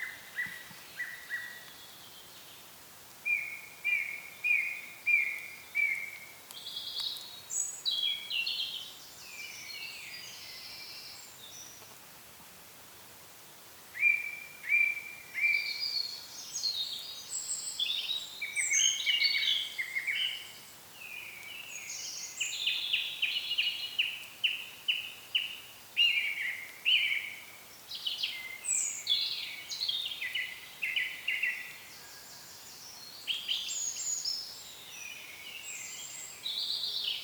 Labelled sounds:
Song Thrush (Turdus philomelos)
- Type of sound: song